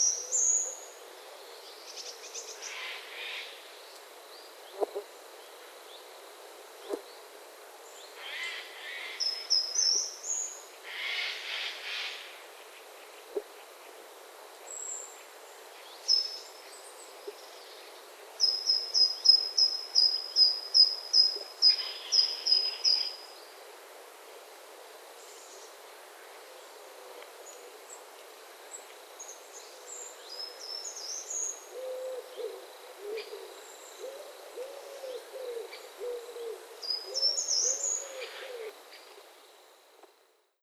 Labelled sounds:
Short-toed Treecreeper (Certhia brachydactyla)